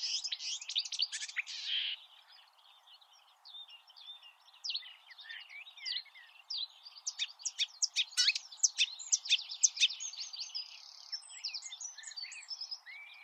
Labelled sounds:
Marsh Warbler (Acrocephalus palustris)
- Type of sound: song